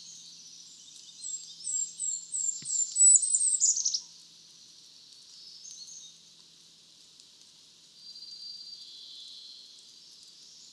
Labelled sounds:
Golden-crowned Kinglet (Regulus satrapa)
- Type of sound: song